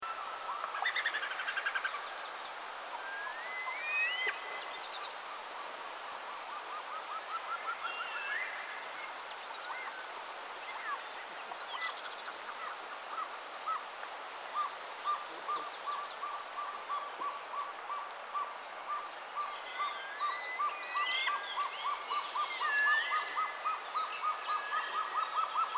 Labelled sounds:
Altai Snowcock (Tetraogallus altaicus)
- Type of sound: call, song
- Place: Baga Bogt, Baruunbayan-Ulaan, Övörkhangai, Mongolia
- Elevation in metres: 2650
- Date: 2017-05-26 17:41